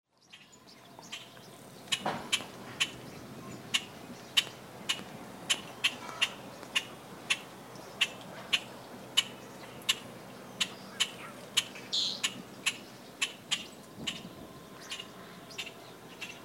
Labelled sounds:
Great-tailed Grackle (Quiscalus mexicanus)
- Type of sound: call
- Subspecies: peruvianus
- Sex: female, male
- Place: Casitas, Jambelí, El Oro, Ecuador
- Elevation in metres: 0
- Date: 2015-11-05 10:00
- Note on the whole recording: Two birds (male and female) altered for the near presence of a Athene cunicularia